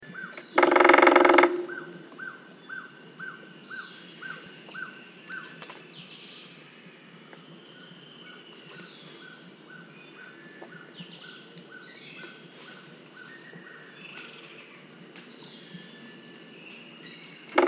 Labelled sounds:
Chestnut Woodpecker (Celeus elegans)
- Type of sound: drumming
- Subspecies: jumanus
- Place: Cristalino Jungle Lodge, MT, Brazil
- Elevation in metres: 250
- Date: 2009-10-17 07:15